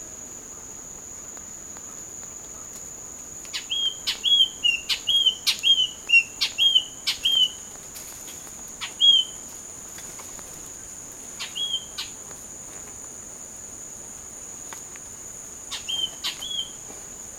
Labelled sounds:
Yellow-backed Oriole (Icterus chrysater)
- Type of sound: call